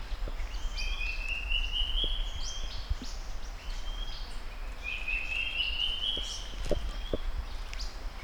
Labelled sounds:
Square-tailed Drongo-Cuckoo (Surniculus lugubris)
- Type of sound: song
- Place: Tawau Hills Park, Sabah, Malaysia
- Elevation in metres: 1125
- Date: 2011-04-16 06:44